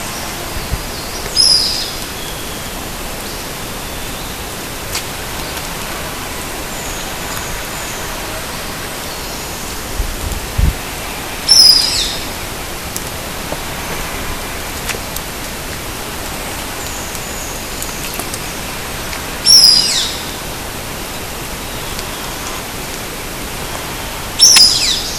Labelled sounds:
White-rumped Hawk (Parabuteo leucorrhous)
- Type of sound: call
- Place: Mato Castelhano, Mato Castelhano, Rio Grande do Sul, Brazil
- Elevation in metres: 750
- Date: 2014-09-20 09:12
- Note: Ave majestosa! Estava em companhia do Jonas Kilpp, Gabriela Dal Pizzol, Pedro Henrique Garaffa e Vilson Danieli Junior. Majestic bird! I was accompanied by Jonas Kilpp, Gabriela Dal Pizzol, Pedro Henrique Garaffa e Vilson Daneli Junior